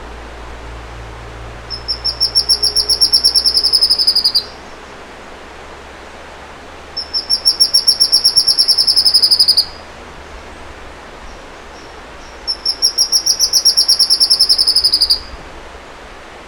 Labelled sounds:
Roraiman Antbird (Myrmelastes saturatus)
- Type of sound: song
- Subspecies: saturatus
- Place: La Escalera - Canaima National Park - Venezuela, Venezuela
- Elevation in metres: 1400
- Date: 2017-01-29 07:00